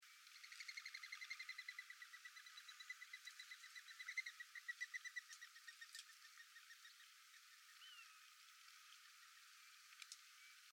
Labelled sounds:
Mourning Dove (Zenaida macroura)
- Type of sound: Wingbeats
- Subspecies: marginella
- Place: Willow Tank, San Simon Valley, Cochise County, Arizona, United States
- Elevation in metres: 1300
- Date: 2019-08-31 17:29